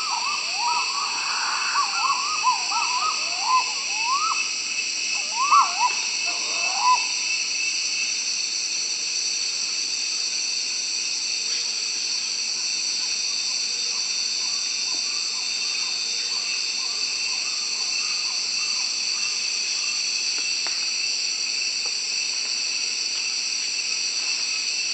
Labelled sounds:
Purple-throated Fruitcrow (Querula purpurata)
- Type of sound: song